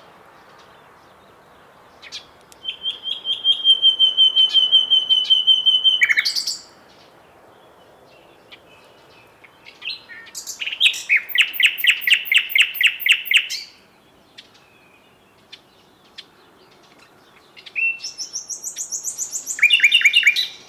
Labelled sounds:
Common Nightingale (Luscinia megarhynchos)
- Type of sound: song